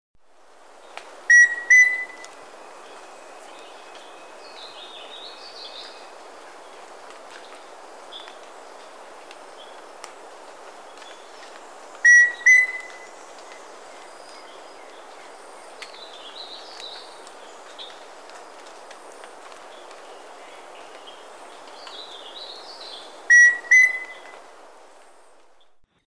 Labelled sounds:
Rufous-breasted Antthrush (Formicarius rufipectus)
- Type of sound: song
- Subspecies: carrikeri
- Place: Pichincha: Mindo area, Ecuador
- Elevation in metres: 1400